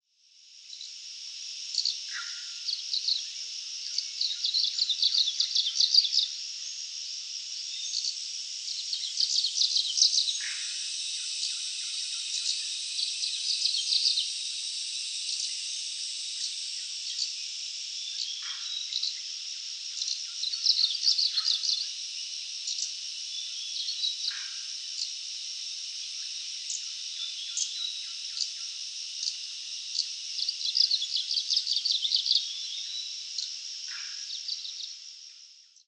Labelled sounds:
Kamchatka Leaf Warbler (Phylloscopus examinandus)
- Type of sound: call, subsong
- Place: Km 70, Lewa-Waikabubak Hwy, Sumba, Indonesia
- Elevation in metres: 500
- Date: 2016-04-20 10:00